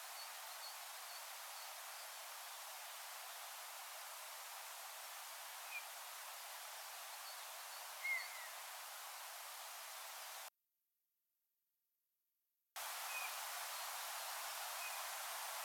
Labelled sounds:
Eurasian Bullfinch (Pyrrhula pyrrhula)
- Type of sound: call